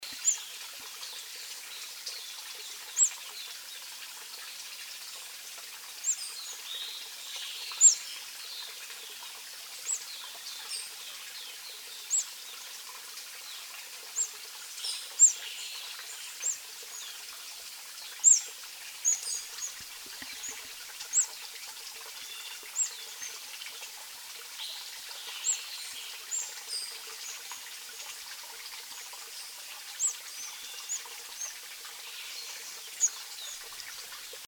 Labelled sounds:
Swee Waxbill (Coccopygia melanotis)
- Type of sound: call
- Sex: male
- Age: adult
- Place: De Hel Nature Area (near Cape Town), Western Cape, South Africa
- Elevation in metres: 190
- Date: 2019-10-20 06:42